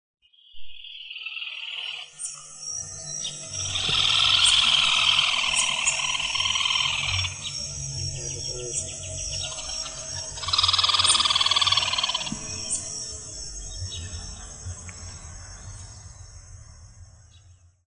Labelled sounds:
White-throated Crake (Laterallus albigularis)
- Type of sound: song
- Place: Mar Agrícola, Inguapi, San Andres de Tumaco, Nariño, Colombia
- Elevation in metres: 10
- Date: 2020-02-04 07:30